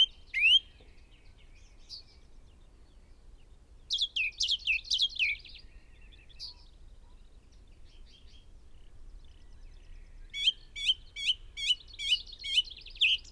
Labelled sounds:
Song Thrush (Turdus philomelos)
- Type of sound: song